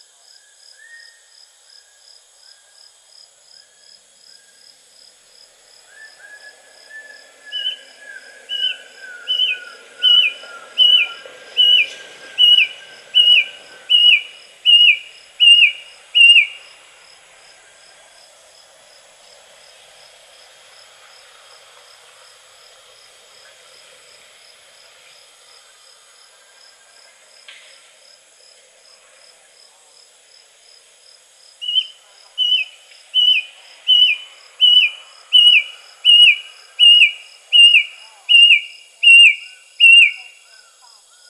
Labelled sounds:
Brush Cuckoo (Cacomantis variolosus)
- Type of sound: song